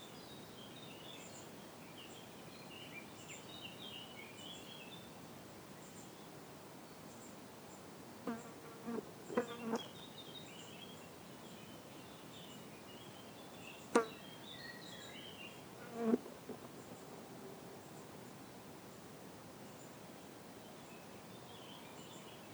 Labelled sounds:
Spotted Flycatcher (Muscicapa striata)